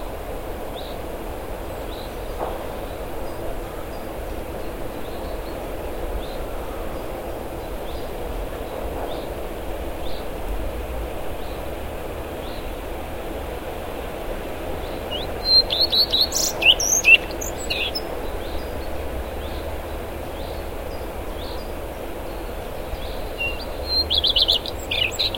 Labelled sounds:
Common Redstart (Phoenicurus phoenicurus)
- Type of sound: song